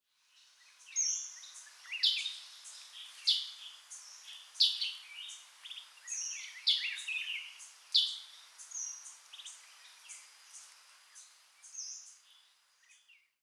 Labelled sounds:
Black-headed Bulbul (Brachypodius melanocephalos)
- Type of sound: call
- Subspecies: melanocephalos
- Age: adult
- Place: Doi Sa Ngo, Chiang Saen District, Chiang Rai, Thailand
- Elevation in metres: 550
- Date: 2021-12-26 08:00